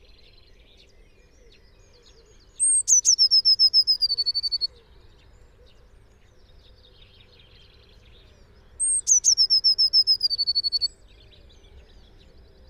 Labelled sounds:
Eurasian Blue Tit (Cyanistes caeruleus)
- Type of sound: song
- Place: Ryedale District (near Helperthorpe), North Yorkshire, England, United Kingdom
- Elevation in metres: 80
- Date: 2016-04-25 05:48